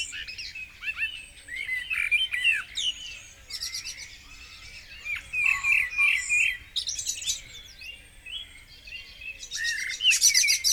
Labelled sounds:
Common Blackbird (Turdus merula)
- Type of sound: song